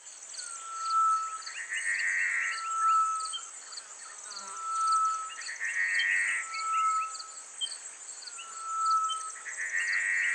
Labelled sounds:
Turati's Boubou (Laniarius turatii)
- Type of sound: song
- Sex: female, male
- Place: Mpak, Ziguinchor, Casamance, Senegal
- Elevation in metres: 30
- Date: 2019-07-06 07:45
- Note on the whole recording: Duet by at least two birds. Second site for the species in Senegal, very close to border with Guinea-Bissau, apparently with good density (3-4 territories)